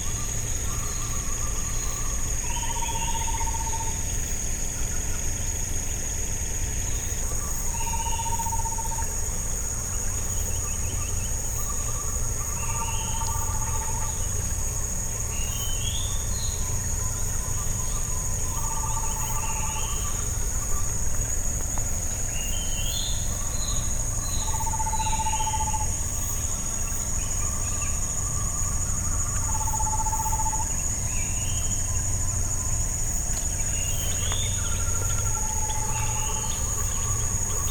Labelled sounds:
Chestnut-winged Babbler (Cyanoderma erythropterum)
- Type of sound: song